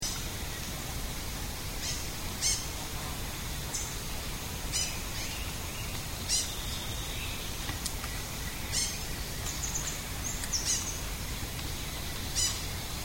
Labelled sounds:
Rufous-headed Tanager (Hemithraupis ruficapilla)
- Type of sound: call
- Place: Parque do Zizo, Sao Paulo State, Brazil
- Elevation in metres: 630
- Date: 2005-11-21 6:45